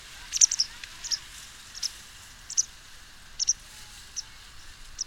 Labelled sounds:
White Wagtail (Motacilla alba)
- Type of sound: call
- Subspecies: alba
- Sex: male
- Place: HaArava Region (near Eilat), Be'er Sheva, South District, Israel
- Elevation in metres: 10
- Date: 2019-03-27 12:00